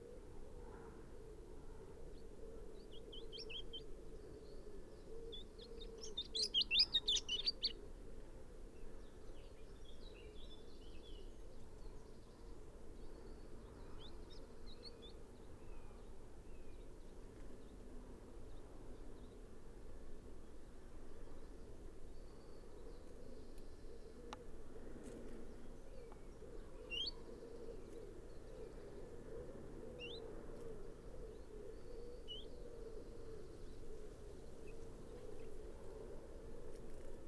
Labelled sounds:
Willow Warbler (Phylloscopus trochilus)
- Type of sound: call, song
- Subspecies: trochilus
- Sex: male
- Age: adult
- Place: Ryedale District, (near West Lutton), North Yorkshire, England, United Kingdom
- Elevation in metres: 100
- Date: 2020-07-21 07:07